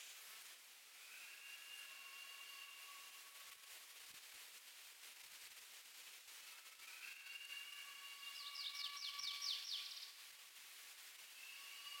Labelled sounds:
Tree Pipit (Anthus trivialis)
- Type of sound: flight call, song
- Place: Buivydžių seniūnija (near Pakalnės), Vilnius District Municipality, Vilnius County, Lithuania
- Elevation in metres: 160
- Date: 2014-07-05 10:59
- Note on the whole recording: Made a highpass filter since at some point there was a chainsaw sound. At some point in sustained flight with widely open wings and hovering slightly but almost soaring for a bit. Small bird, wings seems some how triangular and saw it brown from below. In a conifer forest, some 25-30 m canopy, relatively clear undergrowth, with mosses and small bushes such as blueberries. Identified as Anthus trivialis by Piotr Szczypinski